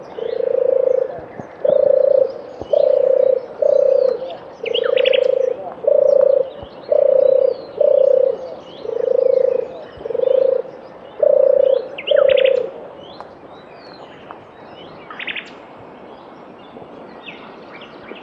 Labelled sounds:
European Turtle Dove (Streptopelia turtur)
- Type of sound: song
- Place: Celles, Hérault, Occitanie, France
- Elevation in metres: 300
- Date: 2017-05-05 18:00